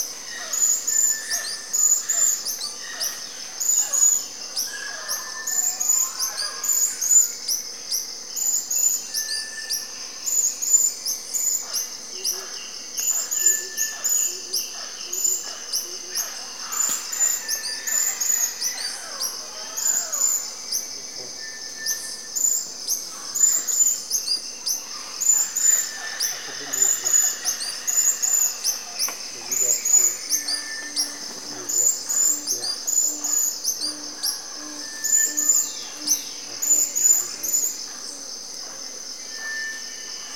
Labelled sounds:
Straight-billed Hermit (Phaethornis bourcieri)
- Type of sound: song